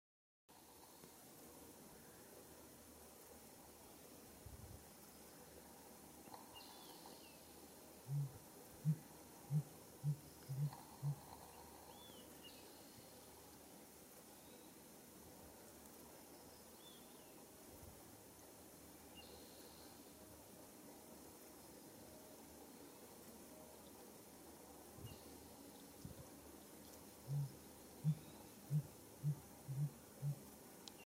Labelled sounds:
Sooty Grouse (Dendragapus fuliginosus)
- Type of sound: drumming
- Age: adult
- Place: Vancouver Island, Cowichan Valley, British Columbia, Canada
- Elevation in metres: 480
- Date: 2021-05-20 10:00
- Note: Hoots at 0:06 and 0:26